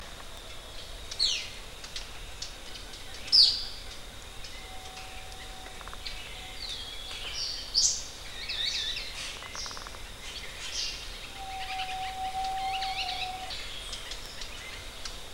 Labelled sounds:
Dot-winged Antwren (Microrhopias quixensis)
- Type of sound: call
- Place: Bonampak, Chiapas, Mexico
- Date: 2003-04-11 10:30
- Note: ID certainty 100%. (Archiv. tape 164 side A track 34 seq. A)